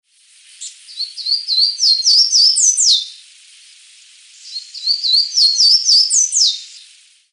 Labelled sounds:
Golden-crowned Warbler (Basileuterus culicivorus)
- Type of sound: song
- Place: Sendero Macuco, Misiones, Argentina
- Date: 1999-11-01